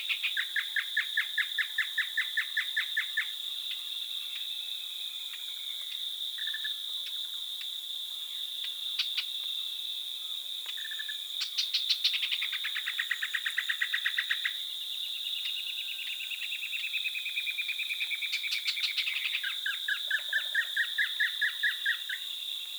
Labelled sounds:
Chattering Gnatwren (Ramphocaenus sticturus)